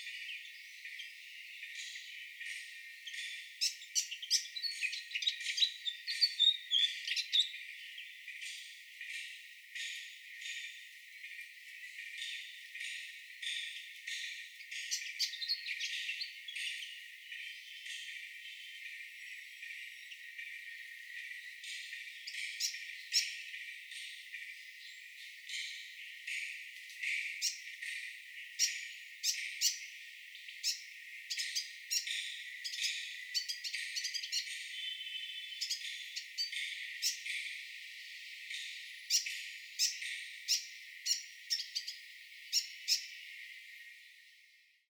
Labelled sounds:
White-throated Fantail (Rhipidura albicollis)
- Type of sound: call